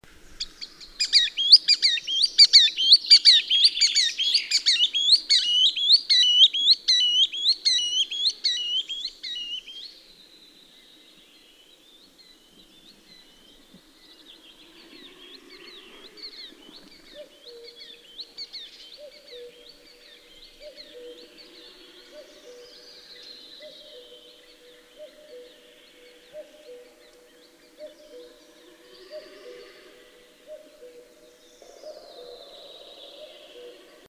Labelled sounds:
Green Sandpiper (Tringa ochropus)
- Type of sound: flight call, song
- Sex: male
- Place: Klesiv, Sarnens'kyi district, Rivnens'ka oblast, Ukraine
- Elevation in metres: 150
- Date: 2015-05-03 18:00